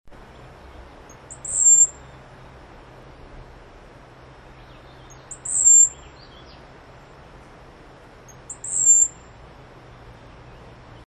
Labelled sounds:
Long-tailed Bush Warbler (Locustella caudata)
- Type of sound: song
- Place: Mount Polis, Luzon, Philippines
- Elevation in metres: 1800
- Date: 2007-03-10